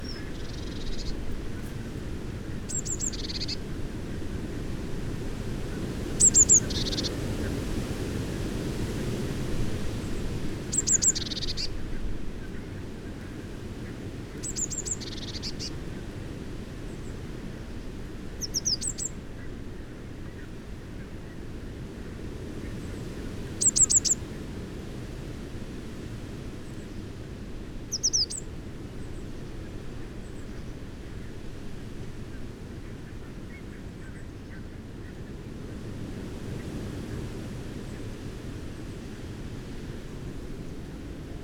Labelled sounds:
Eurasian Blue Tit (Cyanistes caeruleus)
- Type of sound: call
- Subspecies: obscurus
- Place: Caerlaverock WWT, Dumfriesshire, Scotland, United Kingdom
- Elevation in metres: 10
- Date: 2022-01-29 09:02